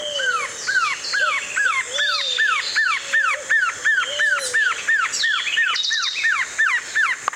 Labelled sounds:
Black-crested Antshrike (Sakesphorus canadensis)
- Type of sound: call
- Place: Macouria, Pointe liberté, French Guiana
- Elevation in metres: 10
- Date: 2023-02-19 07:30